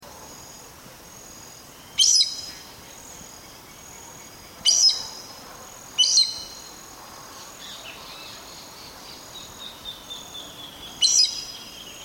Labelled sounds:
Chestnut-eared Aracari (Pteroglossus castanotis)
- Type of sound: call
- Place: Campo Mourão, estado do Paraná., Brazil
- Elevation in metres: 500
- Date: 2017-04-14 17:30